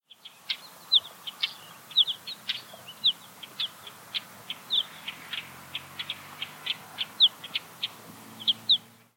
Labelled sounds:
Isabelline Wheatear (Oenanthe isabellina)
- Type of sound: alarm call, call
- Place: Tunka wetlands, Tunkinsky District, Buryatia, Russian Federation
- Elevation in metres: 750
- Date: 2019-06-08 19:00